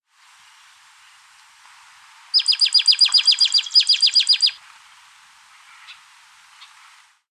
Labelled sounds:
Pale-eyed Blackbird (Agelasticus xanthophthalmus)
- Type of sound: call?
- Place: Cocha Camungo, Madre de Dios, Peru
- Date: 2009-07-25 11:00
- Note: ID certainty 100%. (Archiv. tape 544 side A track 125 seq. B)